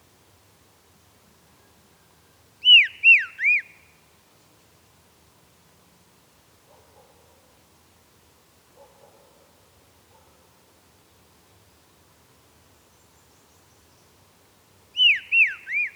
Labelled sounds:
Dusky Robin (Melanodryas vittata)
- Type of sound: song